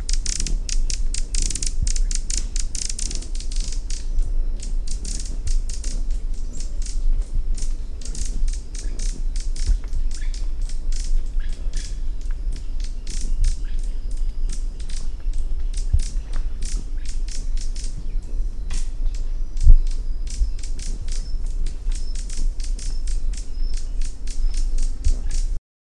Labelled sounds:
Sapphire-spangled Emerald (Chionomesa lactea)
- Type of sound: song